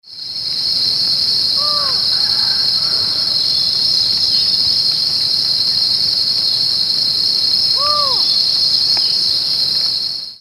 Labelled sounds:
Collared Forest Falcon (Micrastur semitorquatus)
- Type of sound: song
- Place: Jujuy: 1 km N PN Calilegua: Bananal, Argentina
- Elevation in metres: 600
- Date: 2000-02-21 07:00
- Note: Tape ref. (A 434-438)